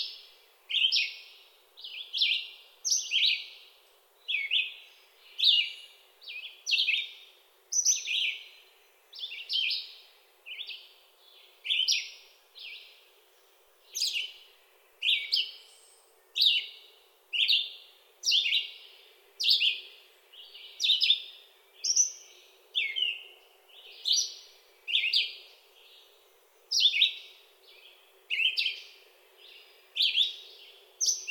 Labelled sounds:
Red-eyed Vireo (Vireo olivaceus)
- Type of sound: song
- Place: Sewanee, Franklin County, Tennessee, United States
- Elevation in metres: 580
- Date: 2007-05-12 06:36
- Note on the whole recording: Counter-singing with a neighbor, hence the more rapid delivery